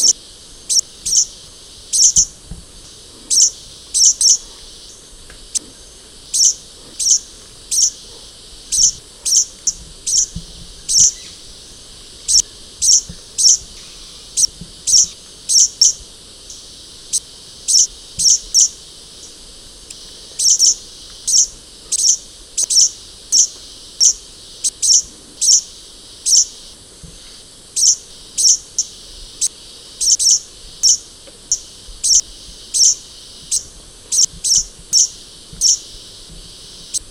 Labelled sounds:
Long-billed Hermit (Phaethornis longirostris)
- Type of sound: song